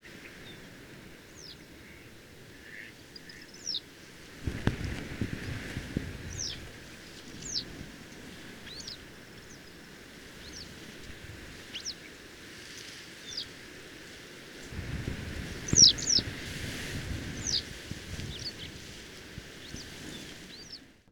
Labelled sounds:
Western Yellow Wagtail (Motacilla flava)
- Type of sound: call
- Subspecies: iberiae
- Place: Moraleja de Mata Cabras, Avila Province, Spain
- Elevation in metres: 800
- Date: 2013-03-30 16:40
- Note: Strong wind